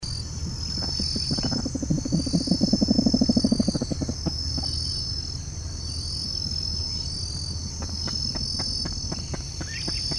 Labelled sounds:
Spotted Rail (Pardirallus maculatus)
- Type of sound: call
- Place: Rioja, San Martin, Peru
- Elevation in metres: 800
- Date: 2014-10-07 17:00
- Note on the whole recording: Drum and 'check' calls from unseen birds (one likely the same as in XC199683) in response to playback in maturing rice field